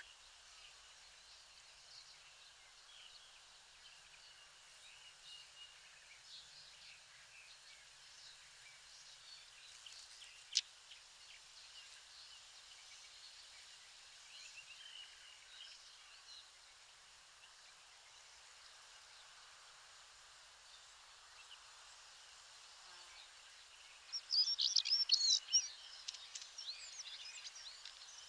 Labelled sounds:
European Stonechat (Saxicola rubicola)
- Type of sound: song